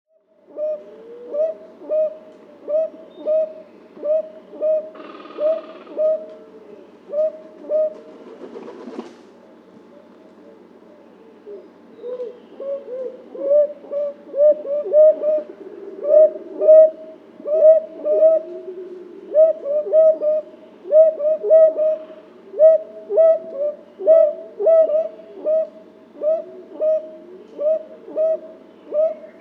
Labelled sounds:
Northern Boobook (Ninox japonica)
- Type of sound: song
- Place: Tairo-Ike, Miyakejima, Japan
- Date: 2015-05-21 19:00